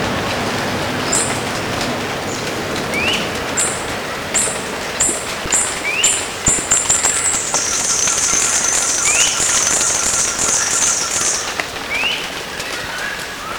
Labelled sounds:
Double-banded Greytail (Xenerpestes minlosi)
- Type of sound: call, song
- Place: El Salto road, Darién Province, Panama
- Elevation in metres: 30
- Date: 2022-02-28 10:02
- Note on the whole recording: Somewhat distorted sound due to rain